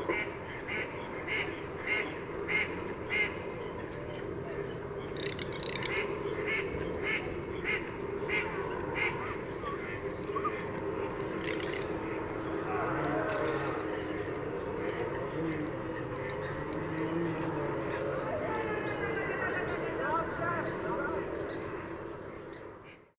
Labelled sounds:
Garganey (Spatula querquedula)
- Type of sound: song